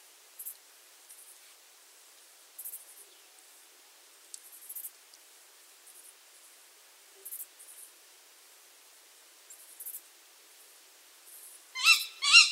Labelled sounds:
Tawny Owl (Strix aluco)
- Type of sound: call